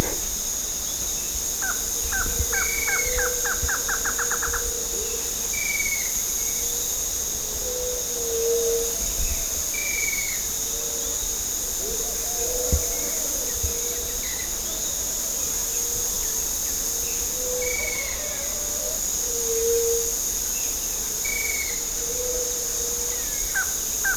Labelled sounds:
Northern Slaty Antshrike (Thamnophilus punctatus)
- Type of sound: song
- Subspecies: huallagae
- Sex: male
- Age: adult
- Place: Quebrada Upaquihua (Tarapoto) San Martin, Peru
- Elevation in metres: 420
- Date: 2022-11-08 06:30